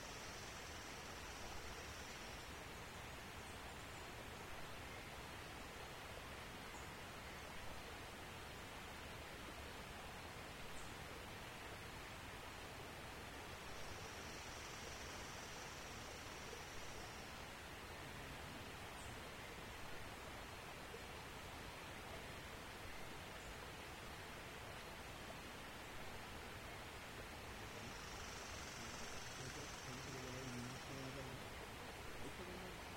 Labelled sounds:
Yellow-headed Manakin (Chloropipo flavicapilla)
- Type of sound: song